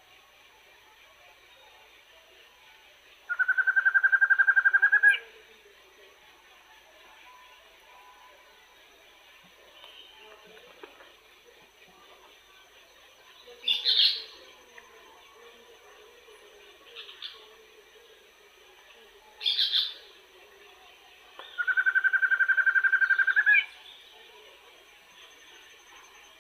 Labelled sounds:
Black-crowned Antshrike (Thamnophilus atrinucha)
- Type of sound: song